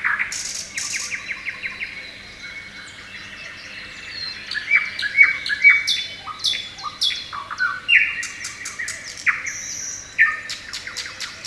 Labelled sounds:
Thrush Nightingale (Luscinia luscinia)
- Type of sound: song